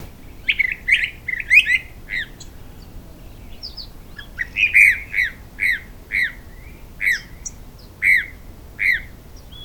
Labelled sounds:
Brown-crested Flycatcher (Myiarchus tyrannulus)
- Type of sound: call
- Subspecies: magister
- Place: Finisterra, Pima County, Arizona, United States
- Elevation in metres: 950
- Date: 2022-05-03 07:45